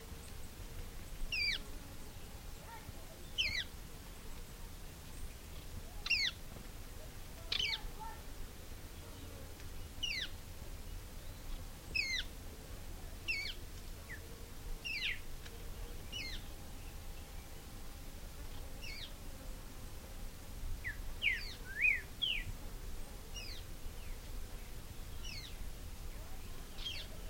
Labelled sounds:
Stripe-breasted Spinetail (Synallaxis cinnamomea)
- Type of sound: song?
- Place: Ocaña, Agua de la Virgen, Cerro de la virgen, Norte de Santander, Colombia
- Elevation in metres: 1600
- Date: 2005-07-28 9:28
- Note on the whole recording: falta confirmarlo